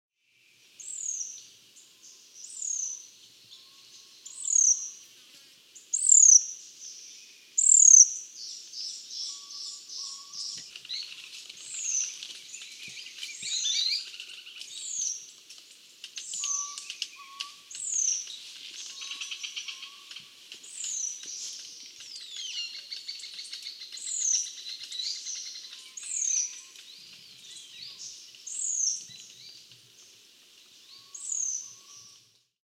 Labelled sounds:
Mountain Wren (Troglodytes solstitialis)
- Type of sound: call
- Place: Calilegua NP, Jujuy, Argentina
- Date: 2013-10-19 16:00
- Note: ID certainty 90%. Bird not seen